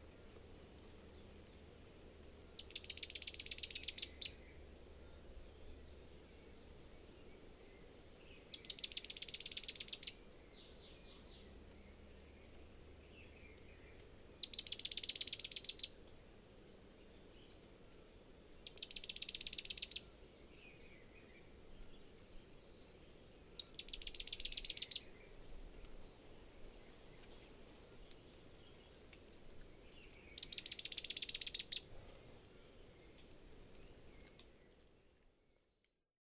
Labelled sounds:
Streaked Xenops (Xenops rutilans)
- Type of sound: song